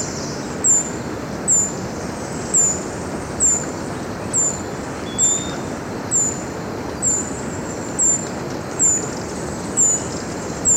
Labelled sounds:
Green-backed Hillstar (Urochroa leucura)
- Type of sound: song